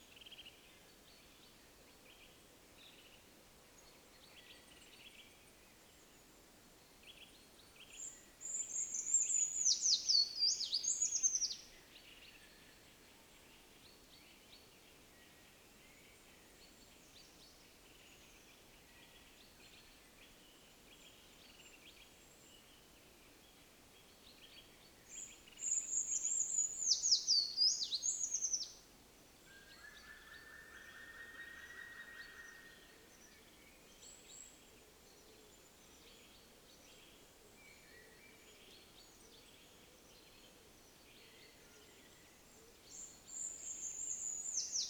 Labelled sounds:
Eurasian Treecreeper (Certhia familiaris)
- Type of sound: song